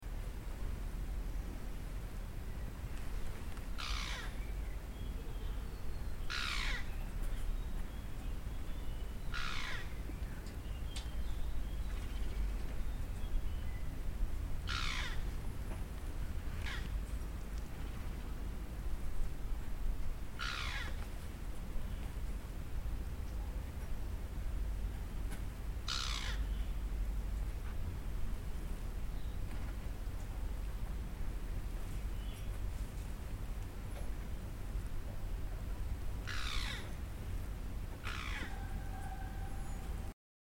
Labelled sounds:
Great Barbet (Psilopogon virens)
- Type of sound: call
- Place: Sarahan, Shimla, Himachal Pradesh, India
- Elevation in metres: 2200
- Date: 2013-01-01 08:00